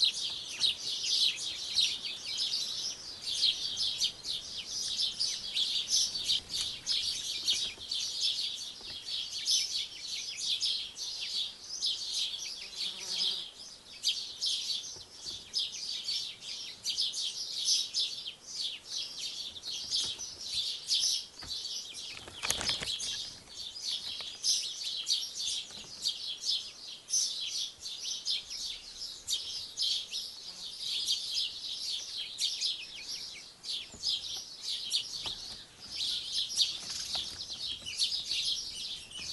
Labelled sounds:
House Sparrow (Passer domesticus)